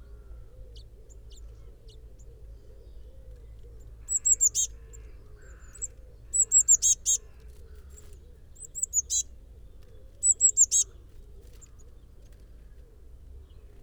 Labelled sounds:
Eurasian Blue Tit (Cyanistes caeruleus)